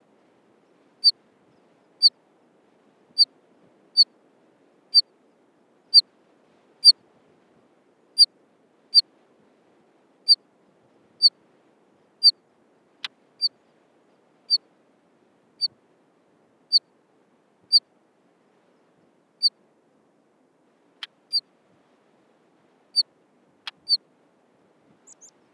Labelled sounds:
Northern Wheatear (Oenanthe oenanthe)
- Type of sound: call
- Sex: male
- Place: Islay (near Kilchoman), Argyll and Bute Council, Scotland, United Kingdom
- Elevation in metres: 20
- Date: 2018-05-25 08:40
- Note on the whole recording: calls by nest ?anxiety; very close, bird perched 5cm from placed mic, HPF 150Hz for strong wind